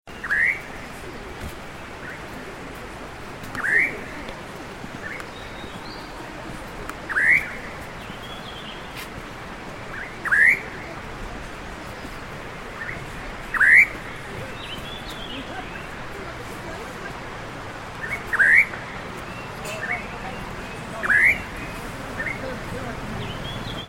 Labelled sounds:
Black-streaked Scimitar Babbler (Erythrogenys gravivox)
- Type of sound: call
- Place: Emei Shan, Wuxian Gang Entrance, Sichuan, China
- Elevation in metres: 700
- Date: 2013-05-04 17:00
- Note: one of the various calls of this species, I would regard it as a kind of contact call